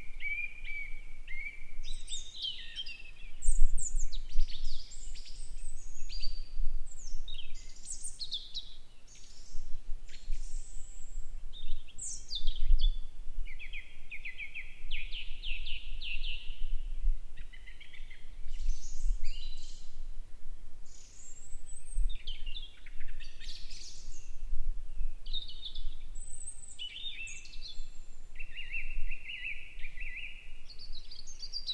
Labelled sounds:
Song Thrush (Turdus philomelos)
- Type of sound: song